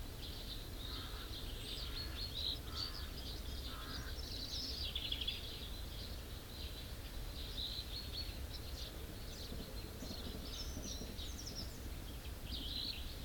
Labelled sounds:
Common Chaffinch (Fringilla coelebs)